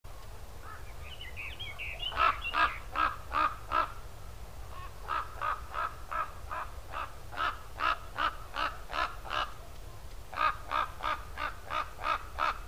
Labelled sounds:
Northern Raven (Corvus corax)
- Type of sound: song
- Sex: male
- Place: Ainsa (near Aínsa), Huesca, Aragón, Spain
- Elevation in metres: 800
- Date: 2017-04-27
- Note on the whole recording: Grabado en un muladar donde se sirven restos de ganado a las aves carroñeras